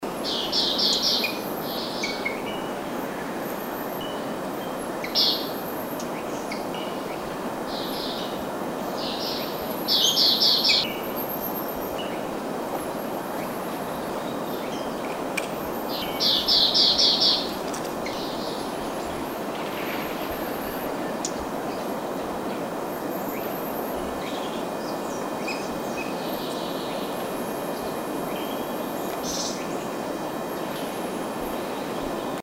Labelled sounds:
Nepal Fulvetta (Alcippe nipalensis)
- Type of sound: call
- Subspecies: nipalensis
- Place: Tingtibi, Zhemgang, Bhutan
- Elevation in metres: 550
- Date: 2012-11-12 12:30
- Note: Several birds moving in a mixed flock with some Yuhinas